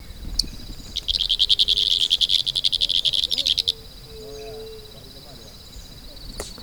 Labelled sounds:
Fork-tailed Flycatcher (Tyrannus savana)
- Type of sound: flight call
- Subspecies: savana
- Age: adult
- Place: Estrada do Sobradão, Rio Claro, São Paulo, Brazil
- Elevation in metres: 550
- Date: 2019-09-29 08:00